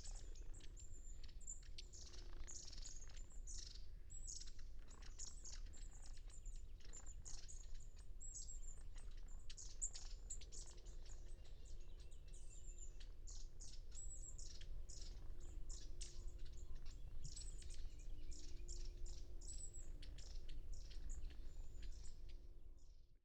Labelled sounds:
Long-tailed Tit (Aegithalos caudatus)